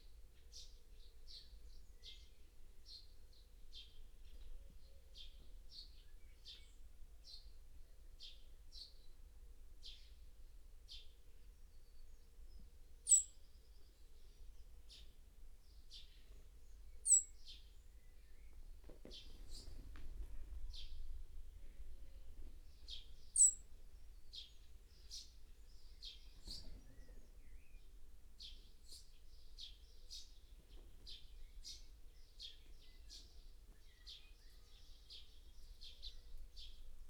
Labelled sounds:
Eurasian Wren (Troglodytes troglodytes)
- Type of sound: call